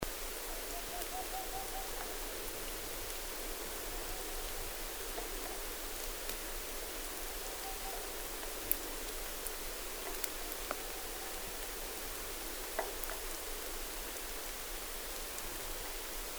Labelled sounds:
Boreal Owl (Aegolius funereus)
- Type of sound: song
- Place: Baltic Sea near Matsalu, Estonia
- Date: 2010-04-30 23:00
- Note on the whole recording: natural sound level; can be two birds